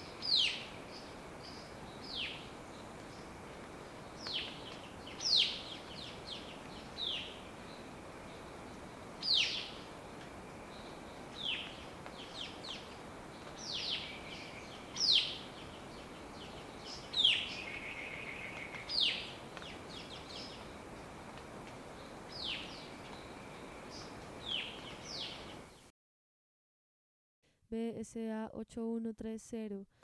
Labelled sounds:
White-capped Tanager (Sericossypha albocristata)